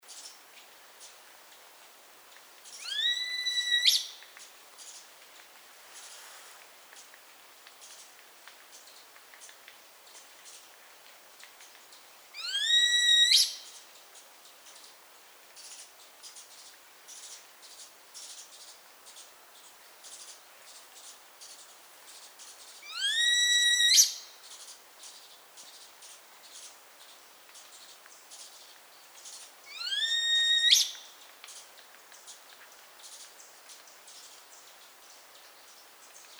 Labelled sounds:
Strong-billed Woodcreeper (Xiphocolaptes promeropirhynchus)
- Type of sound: call
- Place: Cerro San Felipe, Oaxaca, Mexico
- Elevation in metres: 2900
- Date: 2016-01-19 08:00
- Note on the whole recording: Whining calls in response to playback from a single bird perched about 18m up in large pine in pine-oak montane forest. Was part of a mixed-flock led by Cyanocitta stelleri. Overcast and dripping